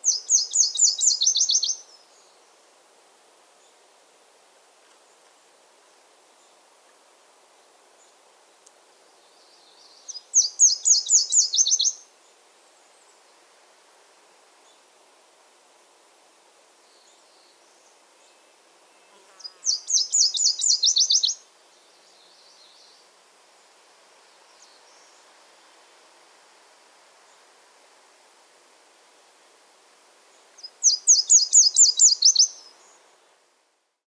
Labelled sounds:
Nashville Warbler (Leiothlypis ruficapilla)
- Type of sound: song